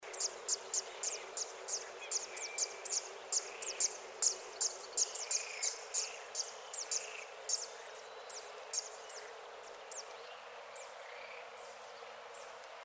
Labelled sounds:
Zitting Cisticola (Cisticola juncidis)
- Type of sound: call, aggresive calls
- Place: universidad pablo olavide, sevilla, andalucía, Spain
- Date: 2015-04-08